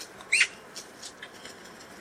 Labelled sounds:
Eurasian Magpie (Pica pica)
- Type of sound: call
- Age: adult
- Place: Berlin-Kreuzberg, Germany
- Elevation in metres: 40
- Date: 2022-10-31 07:59
- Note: A single call of an Eurasian magpie (Pica pica). Urban enviroment with maple, poplar, basswood and plane trees, and also some bushes and lawns. Feeding place covered with gravel. WS853. Gain: 9 dB; NR: -9 dB; LPF: No; HPF: No. 13°C, light wind se, clear sky with a slight haze